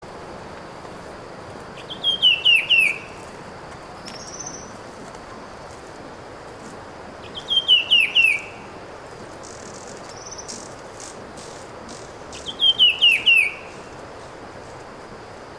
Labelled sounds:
Black-billed Peppershrike (Cyclarhis nigrirostris)
- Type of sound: song
- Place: San Francisco, San Francisco, Putumayo, Colombia
- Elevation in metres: 2200
- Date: 2016-07-16 16:00